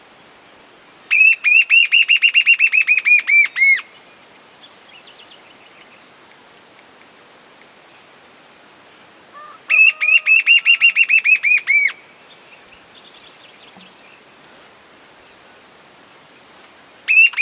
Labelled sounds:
Narrow-billed Woodcreeper (Lepidocolaptes angustirostris)
- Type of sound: song